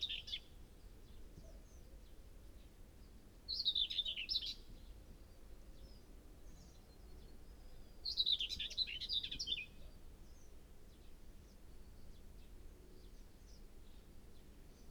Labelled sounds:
Common Whitethroat (Curruca communis)
- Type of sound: song